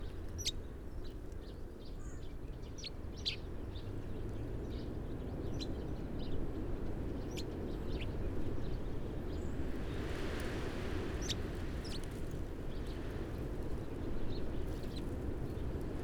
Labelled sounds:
Eurasian Tree Sparrow (Passer montanus)
- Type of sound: call
- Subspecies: montanus
- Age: adult
- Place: Ryedale District, (near West Lutton), North Yorkshire, England, United Kingdom
- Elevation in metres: 90
- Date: 2020-02-18 07:56
- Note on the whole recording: Tree sparrow call ... parabolic ... not filtered ... background noise